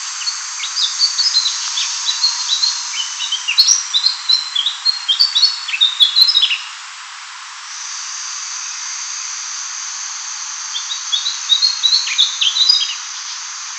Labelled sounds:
Pemba White-eye (Zosterops vaughani)
- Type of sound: song
- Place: Pemba North, Ngezi Forest edge, Tanzania
- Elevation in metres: 35
- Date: 2021-01-16 06:38